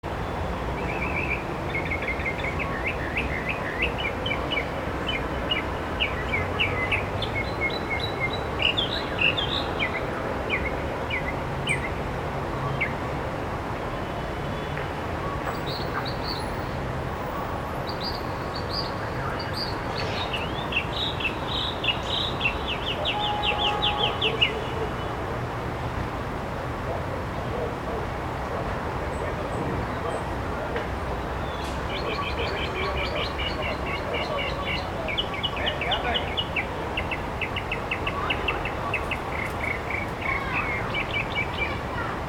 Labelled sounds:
Northern Mockingbird (Mimus polyglottos)
- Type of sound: song
- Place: Santiago De Los Caballeros, Santiago, Dominican Republic
- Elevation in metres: 150
- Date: 2015-01-27 09:30